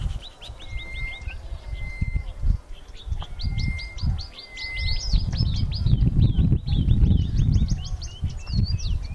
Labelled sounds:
Tropical Boubou (Laniarius major)
- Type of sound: song
- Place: Palabana, Chongwe District, Zambia
- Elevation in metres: 1200
- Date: 2014-11-11 12:00